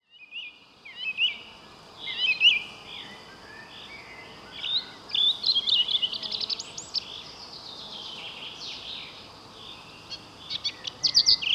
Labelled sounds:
Song Thrush (Turdus philomelos)
- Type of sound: song
- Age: adult
- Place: Gmina Kadzidło (near Karaska), ostrołęcki, Mazowieckie, Poland
- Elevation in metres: 120
- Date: 2021-06-21 20:30
- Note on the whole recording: Small settlement. Pine forest edge, meadows. Singing from the upper branches